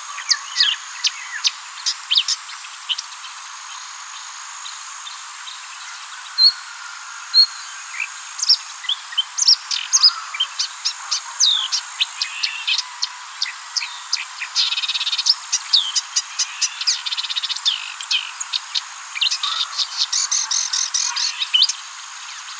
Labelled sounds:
Marsh Warbler (Acrocephalus palustris)
- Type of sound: song